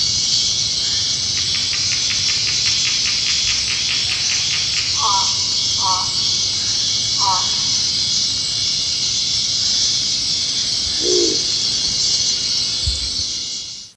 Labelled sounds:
Crested Owl (Lophostrix cristata)
- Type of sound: song